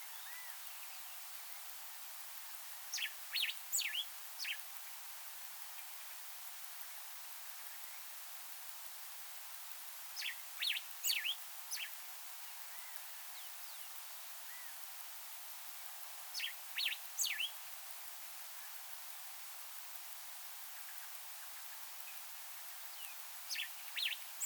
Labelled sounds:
Diuca Finch (Diuca diuca)
- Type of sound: begging call